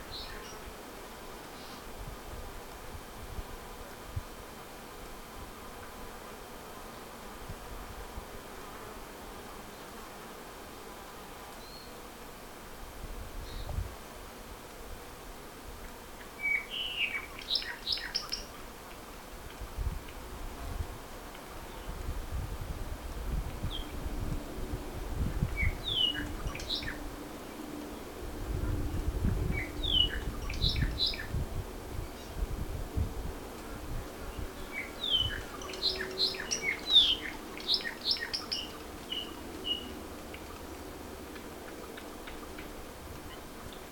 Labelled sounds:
Apapane (Himatione sanguinea)